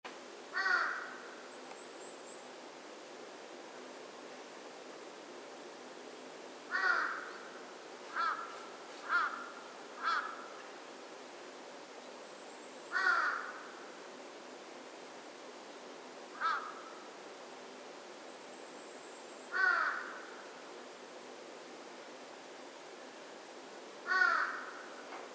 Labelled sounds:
Large-billed Crow (Corvus macrorhynchos)
- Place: Suburbs of Sapporo, Hokkaido, Japan
- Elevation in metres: 60
- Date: 2023-07-30 07:44